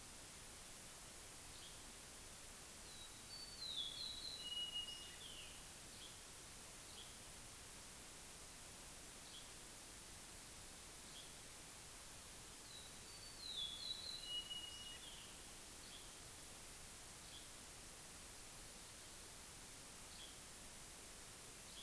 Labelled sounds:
Red Fox Sparrow (Passerella iliaca)
- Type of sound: song
- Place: Division No. 18, Unorganized (near Pinehouse), Division No. 18, Saskatchewan, Canada
- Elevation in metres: 460
- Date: 2018-06-21 02:49
- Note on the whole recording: At Saskatchewan Breeding Bird Atlas point count location 13VEE38 - 103. Longer recording available from recordist